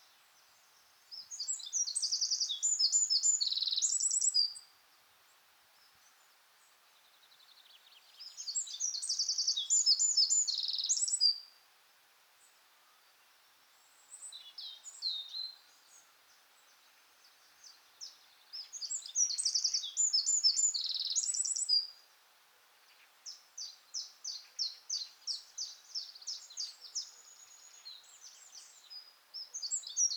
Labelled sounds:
Eurasian Wren (Troglodytes troglodytes)
- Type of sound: song
- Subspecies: cypriotes
- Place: Cumalıkızık, Yıldırım, Bursa, Turkey
- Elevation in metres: 440
- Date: 2016-04-03 09:30
- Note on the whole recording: Recorded using Nokia Lumia 635 with Audio Recorder HiFi app; minor editing with Audacity: high-pass filter and volume amplification